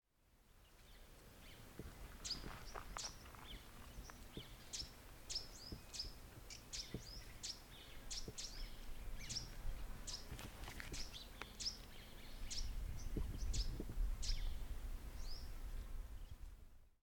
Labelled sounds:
Plain Leaf Warbler (Phylloscopus neglectus)
- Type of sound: call
- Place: Nahwa-Al Sadah Picnic Point, Oman
- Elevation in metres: 140
- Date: 2021-10-30 08:00